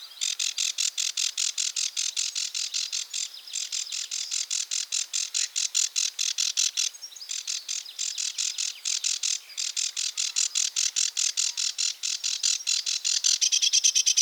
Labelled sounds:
Sedge Warbler (Acrocephalus schoenobaenus)